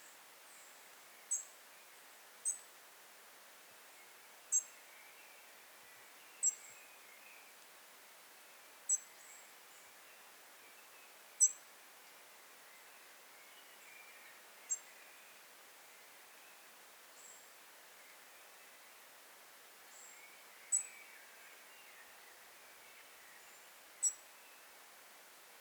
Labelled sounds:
European Robin (Erithacus rubecula)
- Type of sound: call